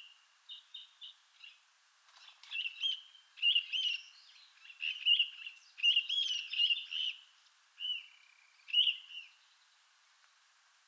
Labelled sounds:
Dusky-capped Flycatcher (Myiarchus tuberculifer)